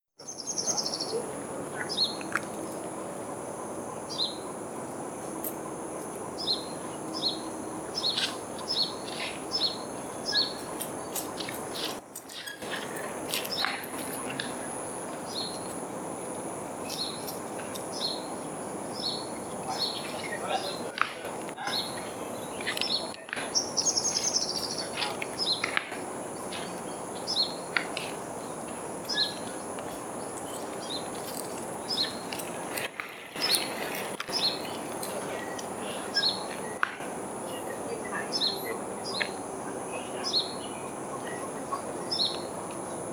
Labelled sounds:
Olive-backed Sunbird (Cinnyris jugularis)
- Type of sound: call, song
- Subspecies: ornatus
- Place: Dairy Farm Nature Park, Singapore
- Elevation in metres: 70
- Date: 2018-02-10 09:03
- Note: Male. Observed preening - it was calling in between preens. Noise reduction carried out